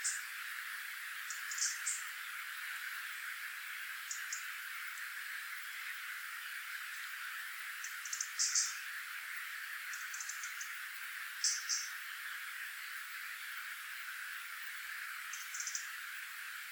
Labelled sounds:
European Robin (Erithacus rubecula)
- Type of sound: call